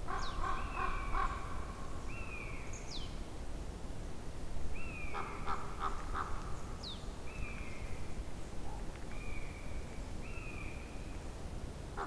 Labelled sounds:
Northern Raven (Corvus corax)